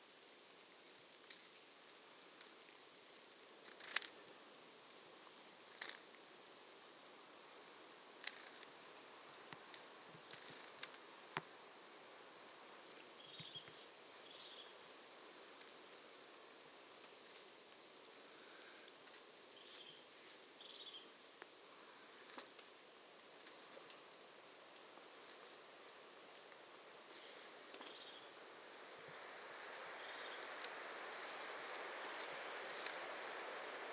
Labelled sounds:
Goldcrest (Regulus regulus)
- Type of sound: alarm call, call, flight call
- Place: Bois-d'Amont, Jura, Bourgogne-Franche-Comté, France
- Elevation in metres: 1200
- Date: 2021-01-01 08:00